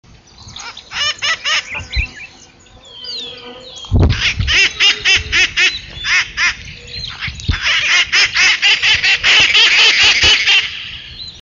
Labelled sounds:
Red-masked Parakeet (Psittacara erythrogenys)
- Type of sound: call
- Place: Quebrada Frejolillo - Piura, Peru
- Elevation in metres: 600
- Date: 2007-01-12 8:00